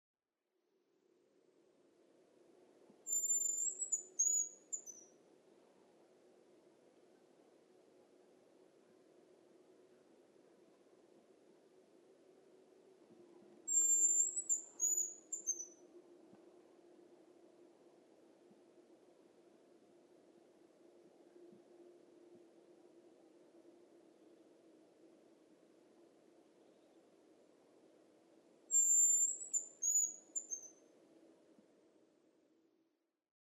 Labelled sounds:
Hazel Grouse (Tetrastes bonasia)
- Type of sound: song
- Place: Knyszyn Forest (near Kopna Góra), Podlaskie, Poland
- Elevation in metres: 160
- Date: 2016-03-24 17:00
- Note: habitat: temperate deciduous forest